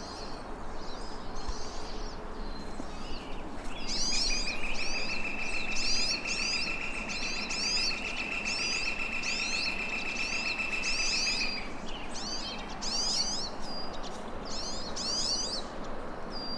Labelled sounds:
Northern Flicker (Colaptes auratus)
- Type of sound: song